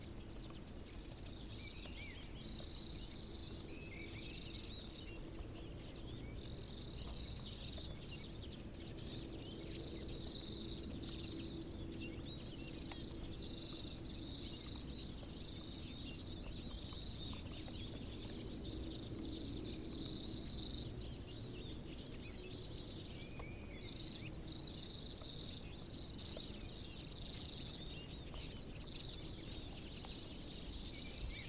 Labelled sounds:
Lesser Redpoll (Acanthis cabaret)
- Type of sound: song
- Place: Uelzen (bei Eimke), Niedersachsen, Germany
- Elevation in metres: 90
- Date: 2021-04-17 08:35